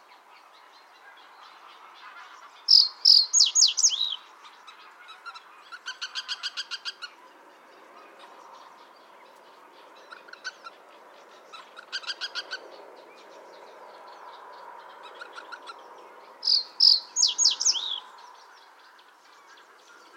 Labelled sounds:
Common Reed Bunting (Emberiza schoeniclus)
- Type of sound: song